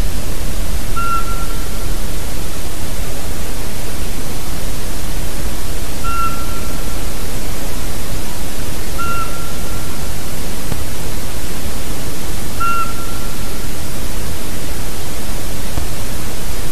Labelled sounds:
Eurasian Pygmy Owl (Glaucidium passerinum)